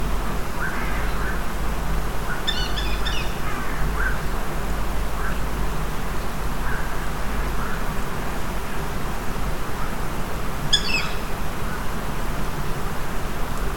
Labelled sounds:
Eurasian Hobby (Falco subbuteo)
- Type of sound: nocturnal flight call
- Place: Motta Visconti, Metropolitan City of Milan, Lombardy, Italy
- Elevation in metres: 70
- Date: 2020-04-09 20:35